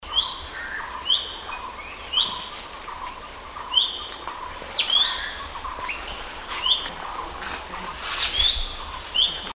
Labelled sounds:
Ashy Drongo (Dicrurus leucophaeus)
- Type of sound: call
- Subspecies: bondi
- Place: Kaeng Krachan National Park, Panoenthung Campsite, Km 30-32, Phetchaburi, Thailand
- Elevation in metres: 915
- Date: 2012-01-25